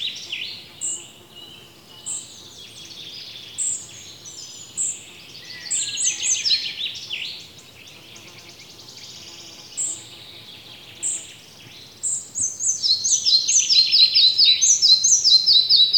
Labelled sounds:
Red-breasted Flycatcher (Ficedula parva)
- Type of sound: song